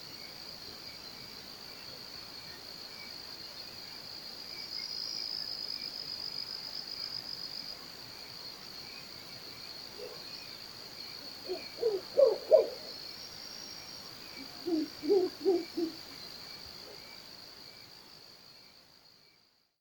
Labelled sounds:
Mottled Owl (Strix virgata)